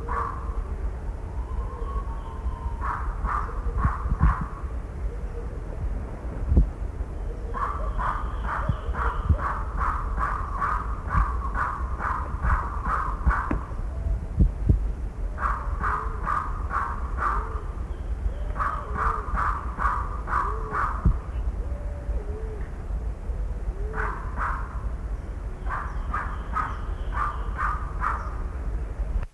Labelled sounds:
Talaud Bush-hen (Amaurornis magnirostris)
- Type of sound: call